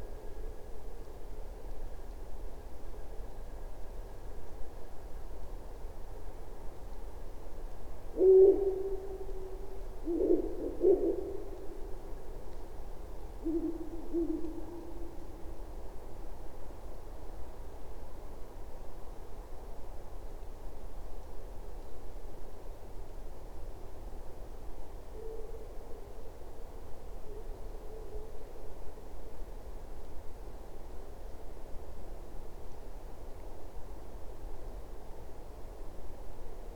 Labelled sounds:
Ural Owl (Strix uralensis)
- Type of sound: song